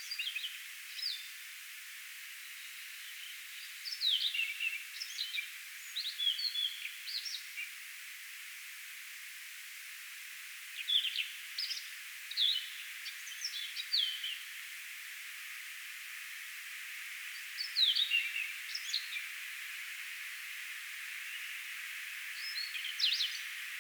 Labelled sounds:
Siberian Rubythroat (Calliope calliope)
- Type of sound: song